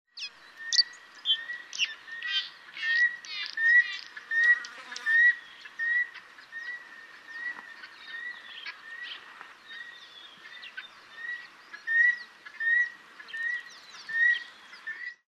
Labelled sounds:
Helmeted Guineafowl (Numida meleagris)
- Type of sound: song
- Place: Spioenkop Dam area, Kwazulu-Natal, South Africa
- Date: 2014-10-27 14:00